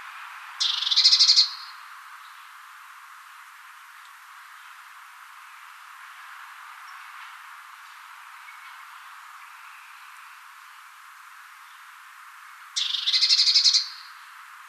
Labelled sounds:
Eurasian Blue Tit (Cyanistes caeruleus)
- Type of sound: call